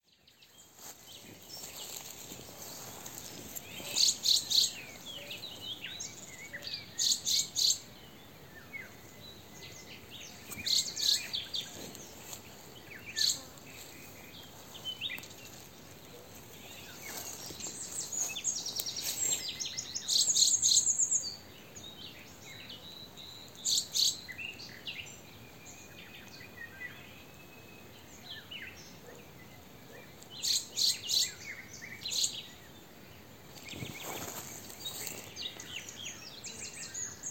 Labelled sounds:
Eurasian Wren (Troglodytes troglodytes)
- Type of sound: alarm call
- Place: Cuenca Alta del Manzanares (near Soto del Real), Madrid, Comunidad de Madrid, Spain
- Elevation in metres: 900
- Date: 2020-05-02 9:54